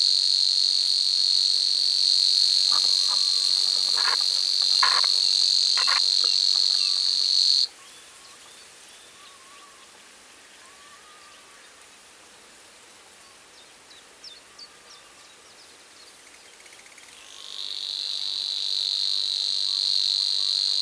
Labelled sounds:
Savi's Warbler (Locustella luscinioides)